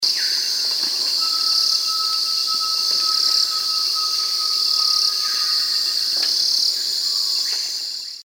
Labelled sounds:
Rusty-belted Tapaculo (Liosceles thoracicus)
- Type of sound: song
- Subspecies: thoracicus
- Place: Borba, Amazonas, Brazil
- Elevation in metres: 30
- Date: 2004-08-12 08:22